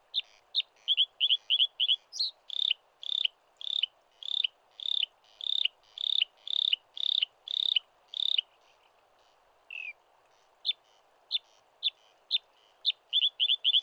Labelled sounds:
Bluethroat (Luscinia svecica)
- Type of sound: song